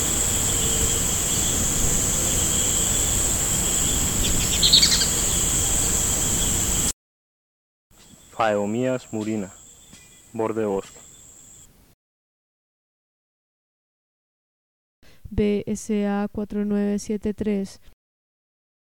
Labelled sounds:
Mouse-colored Tyrannulet (Phaeomyias murina)